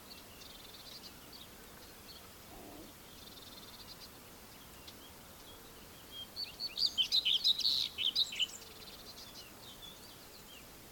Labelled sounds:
Common Whitethroat (Curruca communis)
- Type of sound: song